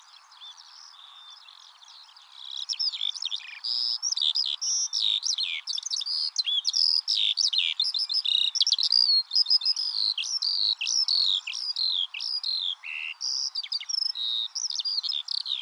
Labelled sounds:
Eurasian Skylark (Alauda arvensis)
- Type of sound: song
- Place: Réserve du GONm (near Saint-Sylvain), Calvados, Normandy, France
- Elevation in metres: 60
- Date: 2024-04-13 10:39